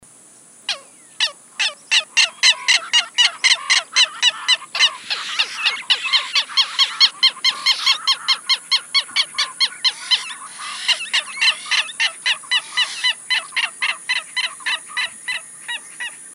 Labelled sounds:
Southern Lapwing (Vanellus chilensis)
- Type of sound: call
- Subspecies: cayennensis
- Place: Finca Campo Alegre, Arauca, Colombia
- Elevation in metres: 120
- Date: 2022-11-07 06:57